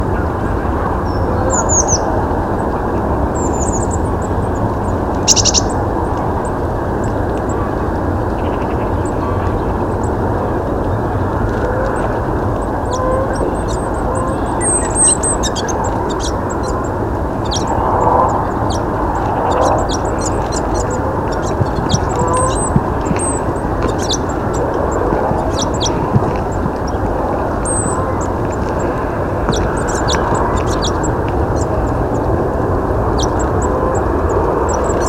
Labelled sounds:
Eurasian Blue Tit (Cyanistes caeruleus)
- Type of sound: call
- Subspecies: caeruleus
- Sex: female, male
- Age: adult
- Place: Lexmond, Vijfheerenlanden, Zuid-Holland, Netherlands
- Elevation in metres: 0
- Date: 2021-01-10 10:15
- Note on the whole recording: Two males quarreling for a female